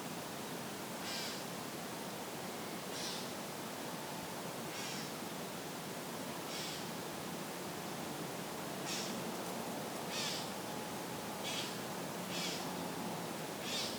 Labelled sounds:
Grey Catbird (Dumetella carolinensis)
- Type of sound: call